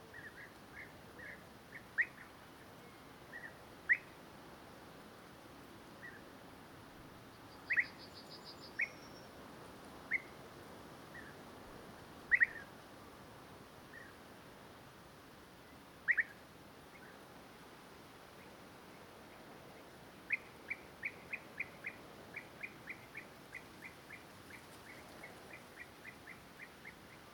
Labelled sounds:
European Bee-eater (Merops apiaster)